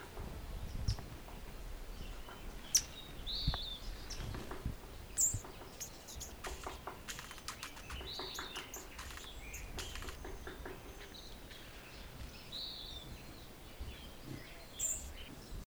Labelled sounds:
Rivoli's Hummingbird (Eugenes fulgens)